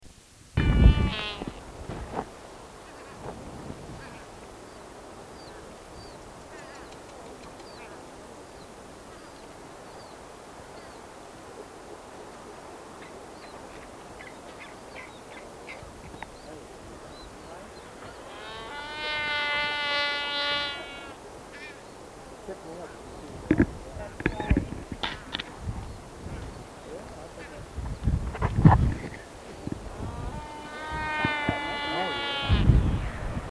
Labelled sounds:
Black-browed Albatross (Thalassarche melanophris)
- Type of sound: call
- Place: West Point, Falkland Islands, United Kingdom
- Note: Previously published on AVoCet as AV7560. Certainty: 100%. ID determined by: seen. GPS: GeoHack. digitized from cassette